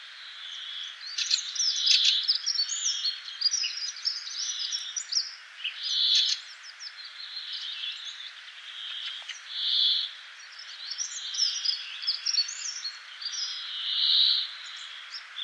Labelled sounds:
Dunnock (Prunella modularis)
- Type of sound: song
- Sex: female
- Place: Frihetsli, Målselv, Norway
- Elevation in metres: 160
- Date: 2014-06-19 06:30